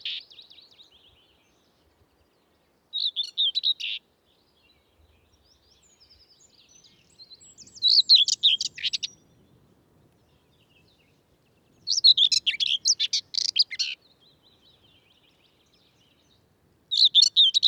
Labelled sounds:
Common Whitethroat (Curruca communis)
- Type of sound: song